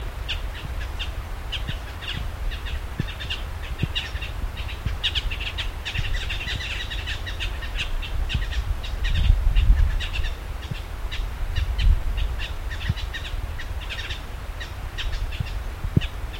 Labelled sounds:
Colombian Mountain Grackle (Macroagelaius subalaris)
- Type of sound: call
- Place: Soatá, Alto Onzaga, Santander, Colombia
- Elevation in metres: 2500
- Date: 2005-10-02 12:22